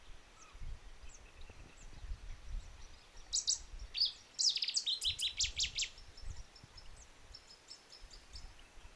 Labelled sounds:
Cetti's Warbler (Cettia cetti)
- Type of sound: song
- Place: Marjal dels Moros (Sagunt), Valencia, Comunidad Valenciana, Spain
- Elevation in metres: 0
- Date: 2020-06-03 09:52
- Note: Entorno compuesto por Phragmites y Tamarix en lámina de agua. Sin editar